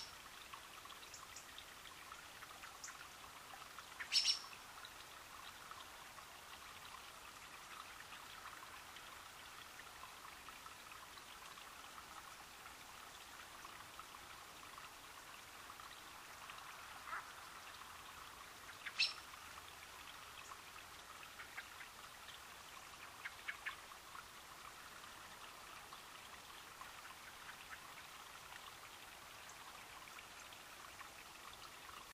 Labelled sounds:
Common Blackbird (Turdus merula)